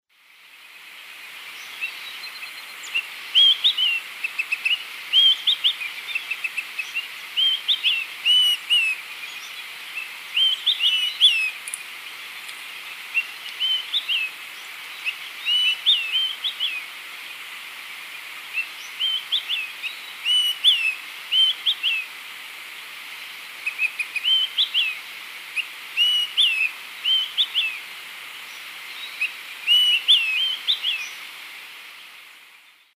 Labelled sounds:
Olive-sided Flycatcher (Contopus cooperi)
- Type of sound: songs, calls
- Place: Cuzco: 'Cock-of-the-rock Lodge', San Pedro, Manu road, Peru
- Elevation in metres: 1400